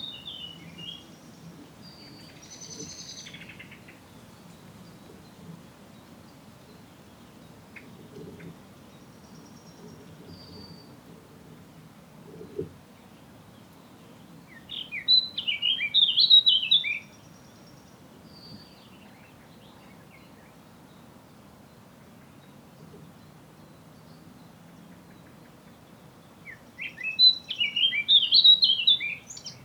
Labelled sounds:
Yellowhammer (Emberiza citrinella)